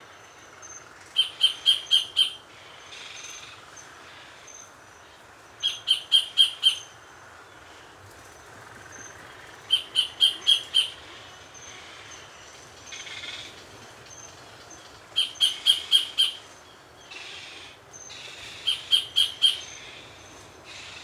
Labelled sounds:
Sacred Kingfisher (Todiramphus sanctus)
- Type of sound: call
- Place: Wilson Island, Queensland, Australia
- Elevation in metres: 10
- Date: 2007-10-31 13:30